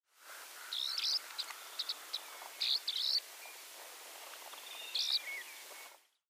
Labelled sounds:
Broad-billed Sandpiper (Calidris falcinellus)
- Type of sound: flight call
- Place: Barr al Hikman, Oman
- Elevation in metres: 0
- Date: 2012-11-14 13:45
- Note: two types of calls